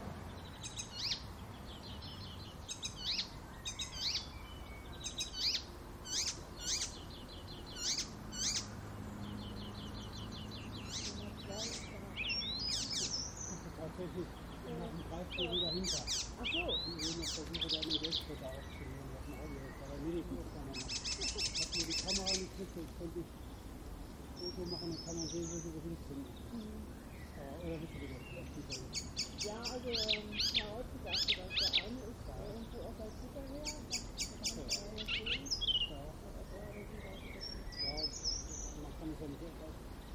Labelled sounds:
Icterine Warbler (Hippolais icterina)
- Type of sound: song